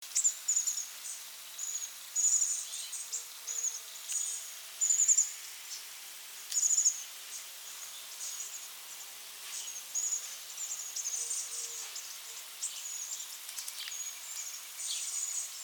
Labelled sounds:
American Bushtit (Psaltriparus minimus)
- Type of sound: call
- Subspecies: plumbeus
- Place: Fort Collins, 318 Parkway Circle, Larimer County, Colorado, United States
- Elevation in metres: 1500
- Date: 2015-07-15 10:15